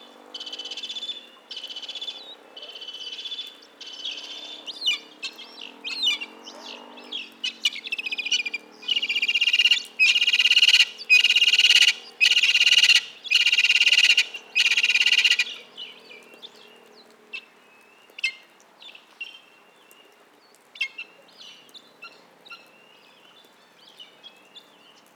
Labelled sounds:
Vulturine Guineafowl (Acryllium vulturinum)